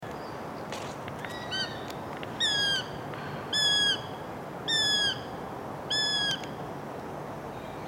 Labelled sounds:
Eurasian Sparrowhawk (Accipiter nisus)
- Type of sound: begging call
- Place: Stromovka, Prague, Czech Republic
- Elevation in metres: 200
- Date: 2011-07-19 8:21
- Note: probably begging call of juvenile sparrowhawk. There were 3-4 juv. sparrowhawks at the site. Determined visually. They are trying to hunt also - the magpie, jay, green woodpecker etc., but the birds take it easy, do not warn etc. :-) Recorded using Fostex FR-2LE, Sennheiser ME-67, HPF On on both devices